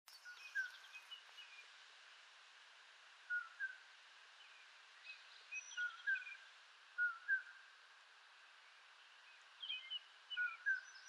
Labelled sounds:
Common Poorwill (Phalaenoptilus nuttallii)
- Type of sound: song
- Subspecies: nuttallii
- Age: adult
- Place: Kingston Canyon, Toiyabe Range, Nevada, United States
- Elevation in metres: 2100
- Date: 2018-06-07 04:42
- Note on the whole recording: interval altered at 0:26 and 0:46, after which seen, calling from the ground in the campground between bouts of foraging, a couple of times at close range; quality varies